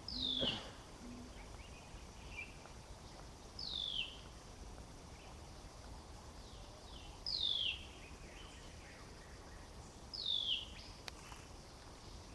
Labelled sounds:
Dark-necked Tailorbird (Orthotomus atrogularis)